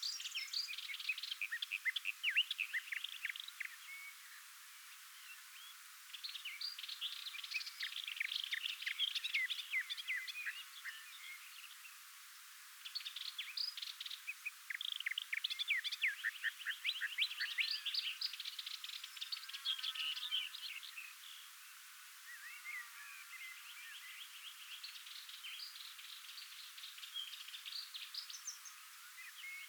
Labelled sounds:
Eastern Orphean Warbler (Curruca crassirostris)
- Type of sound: song